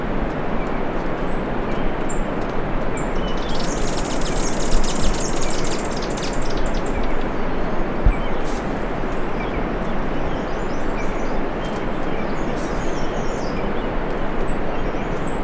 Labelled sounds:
Superciliaried Hemispingus (Thlypopsis superciliaris)
- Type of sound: song
- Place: Chakone, La Paz, BO, Bolivia
- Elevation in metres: 3100
- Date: 2006-07-10 07:00
- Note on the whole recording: Habitat: Secondary regrowth (no understorey). Weather: Cold, variable, overcast. Perch height: 4m. Distance to observer: 8m. Id-ed by: Sight. Sex of main vocalizer: ?. Number vocalizing: 2